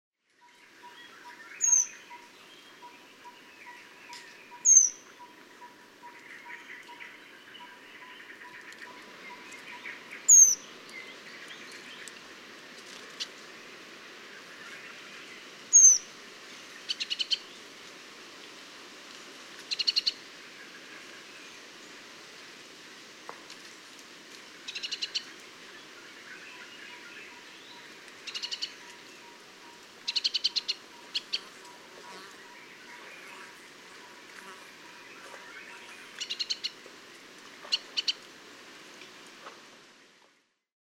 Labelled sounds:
Bates's Sunbird (Cinnyris batesi)
- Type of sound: call
- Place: Nyachisala Forest, Kakoma, Mwinilunga, Northwestern Province, Zambia
- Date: 2019-09-19 07:30